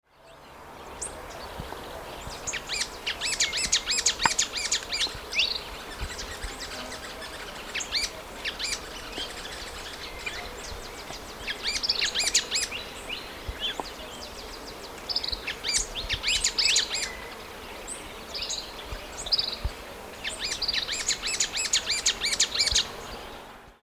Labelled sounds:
Stripe-headed Sparrow (Peucaea ruficauda)
- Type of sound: call
- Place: Ahuaxtla, Mexico
- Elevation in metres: 1000
- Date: 2016-02-28 07:30
- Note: Riparian woodland. ID by Tayler Brooks